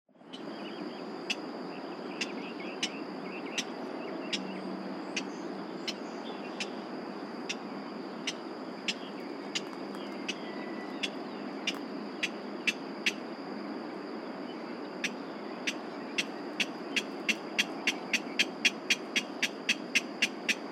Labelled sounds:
Clapper Rail (Rallus crepitans)
- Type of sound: song
- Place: 1 (near Grand Isle), Jefferson Parish, Louisiana, United States
- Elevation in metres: 0
- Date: 2018-03-24 08:30
- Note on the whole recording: Response to playback from a bird largely hidden in Avicennia (Black Mangrove) growth on N side of island